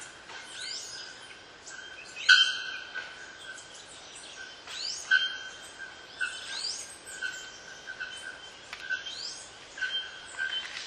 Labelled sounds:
Bare-throated Bellbird (Procnias nudicollis)
- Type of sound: song